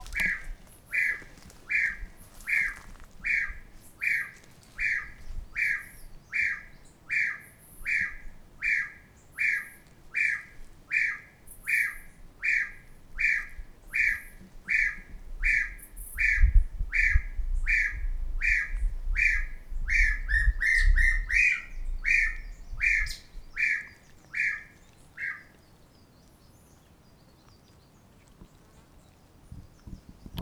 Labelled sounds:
Tawny-breasted Tinamou (Nothocercus julius)
- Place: RN San Sebastian de La Castellana, Antioquia, Colombia
- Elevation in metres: 2800
- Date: 2022-06-23 11:41
- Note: I